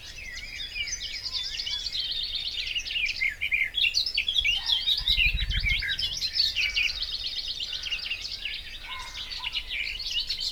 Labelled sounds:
Garden Warbler (Sylvia borin)
- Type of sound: song